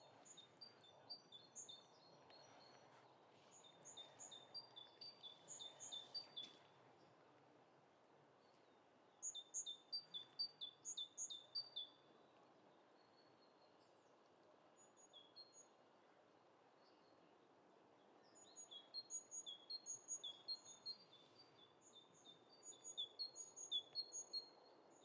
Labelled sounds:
Great Tit (Parus major)
- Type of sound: song
- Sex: male
- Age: adult
- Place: Helgøya, Ringsaker, Hedmark, Norway
- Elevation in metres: 280
- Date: 2024-03-23 13:07